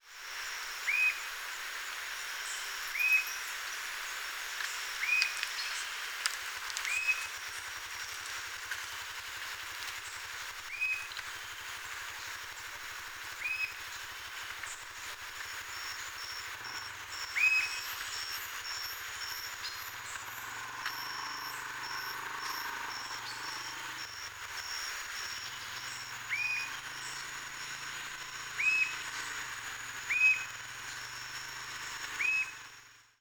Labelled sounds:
Coppery-chested Jacamar (Galbula pastazae)
- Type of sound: call
- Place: Wild Sumaco Lodge, Cantón Archidona, Napo, Ecuador
- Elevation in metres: 1500
- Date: 2024-03-07 10:24